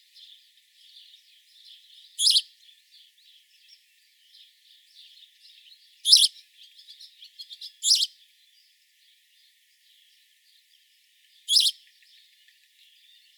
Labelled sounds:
House Sparrow (Passer domesticus)